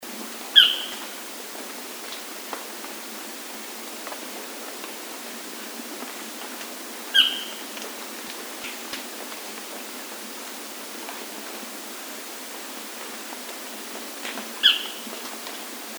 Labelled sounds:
Narino Tapaculo (Scytalopus vicinior)
- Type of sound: call
- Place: Tandayapa Bird Lodge, Tandayapa Valley, Pichincha, Ecuador
- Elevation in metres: 1900
- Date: 2000-11-20 09:00